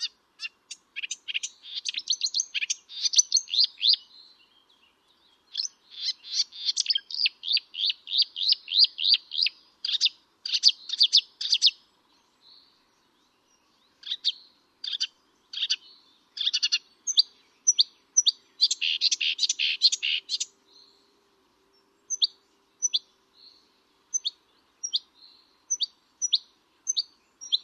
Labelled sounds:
Marsh Warbler (Acrocephalus palustris)
- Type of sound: song